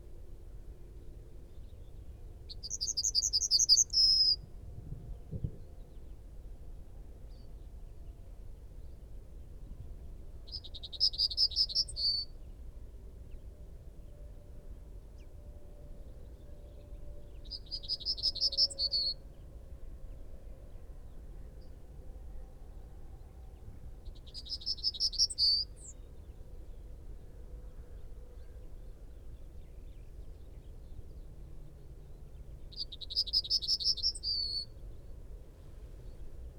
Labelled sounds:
Yellowhammer (Emberiza citrinella)
- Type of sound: song
- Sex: male
- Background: Rook (Corvus frugilegus)
- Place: Ryedale (near West Lutton), North Yorkshire, England, United Kingdom
- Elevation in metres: 100
- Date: 2015-02-09 08:50
- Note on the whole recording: Yellowhammer song ... not filtered ... parabolic ... traffic noise